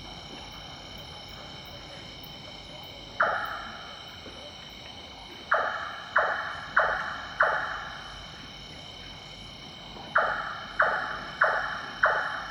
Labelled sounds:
Large-tailed Nightjar (Caprimulgus macrurus)
- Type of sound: song